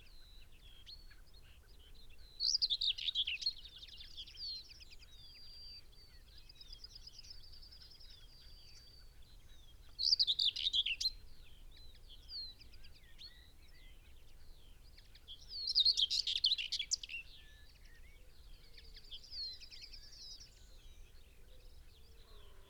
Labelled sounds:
Common Whitethroat (Curruca communis)
- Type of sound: song